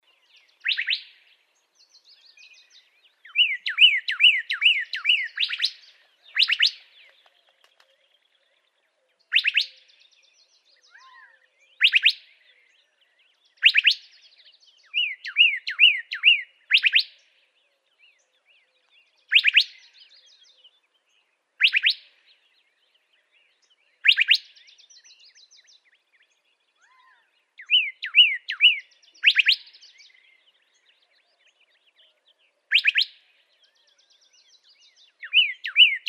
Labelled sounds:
Curve-billed Thrasher (Toxostoma curvirostre)
- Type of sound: call, song
- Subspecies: celsum
- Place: Portal, Arizona, United States
- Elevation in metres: 1400
- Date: 2015-05-14 04:58
- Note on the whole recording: first call notes of the morning at first light, followed by typical brief burst of song